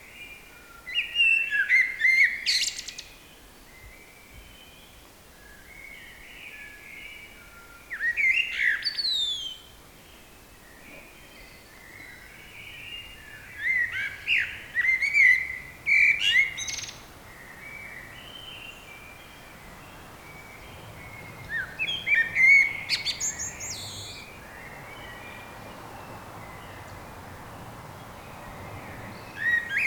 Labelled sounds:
Common Blackbird (Turdus merula)
- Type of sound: song